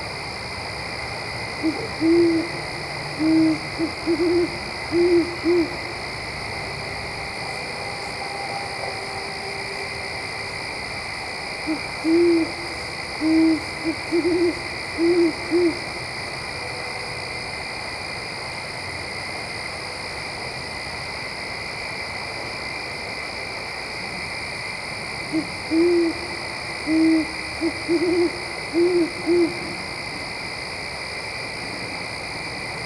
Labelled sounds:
Great Horned Owl (Bubo virginianus)
- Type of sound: call